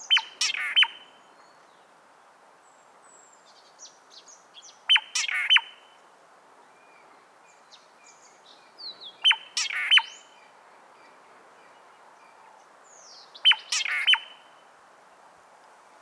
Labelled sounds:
Crimson-breasted Shrike (Laniarius atrococcineus)
- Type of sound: song